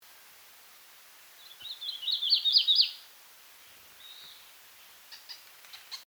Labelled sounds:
Painted Whitestart (Myioborus pictus)
- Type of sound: song
- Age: adult
- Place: Madera Canyon, Santa Cruz Co., Arizona, United States
- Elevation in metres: 1500
- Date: 2019-07-21 08:30
- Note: About 15m away in oak/juniper woodland